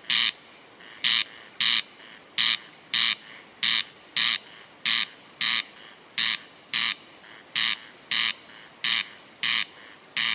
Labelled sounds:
Corn Crake (Crex crex)
- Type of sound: song